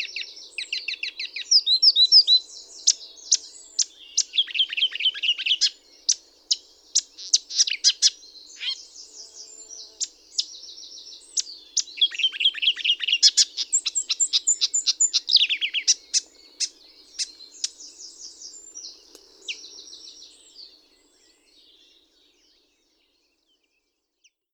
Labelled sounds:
Marsh Warbler (Acrocephalus palustris)
- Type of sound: song